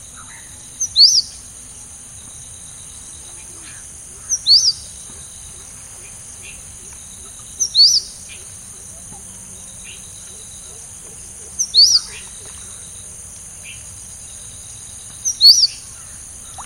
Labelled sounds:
Indian Robin (Copsychus fulicatus)
- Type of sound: call
- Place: Sigiriya forest, Sri Lanka
- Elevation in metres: 200
- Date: 2014-12-11 17:00